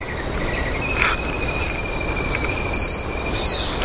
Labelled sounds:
Rufous-capped Antthrush (Formicarius colma)
- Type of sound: song
- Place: Timbaúba, Pernambuco, Brazil
- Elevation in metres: 440
- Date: 2012-02-07 16:42
- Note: Mata do Engenho Xixa. Macaparana